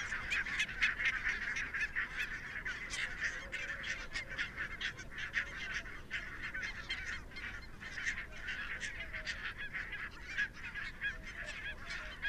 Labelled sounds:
Barnacle Goose (Branta leucopsis)